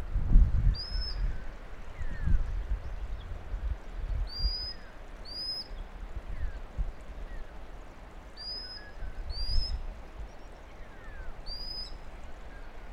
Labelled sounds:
Common Sandpiper (Actitis hypoleucos)
- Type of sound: call